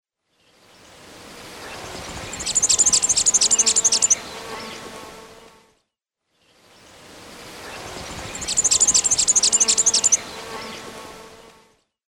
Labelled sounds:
Cinereous Conebill (Conirostrum cinereum)
- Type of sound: song
- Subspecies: fraseri
- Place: Pichincha: 2 km E of Calacalí, Ecuador
- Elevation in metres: 2800